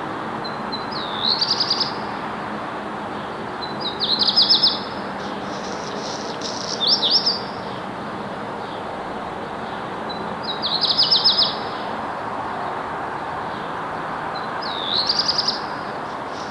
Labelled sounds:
Black Redstart (Phoenicurus ochruros)
- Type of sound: song